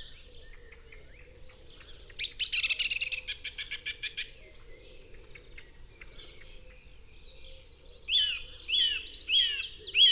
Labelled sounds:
Song Thrush (Turdus philomelos)